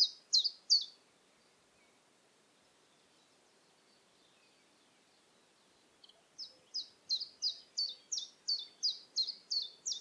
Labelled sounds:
Common Chiffchaff (Phylloscopus collybita)
- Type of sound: song